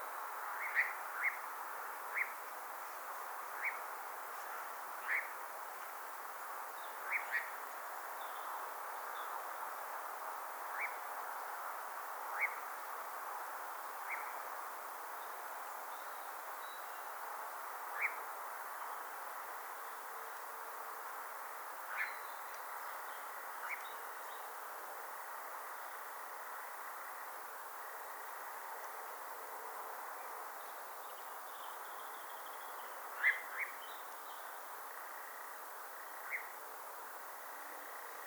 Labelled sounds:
European Nightjar (Caprimulgus europaeus)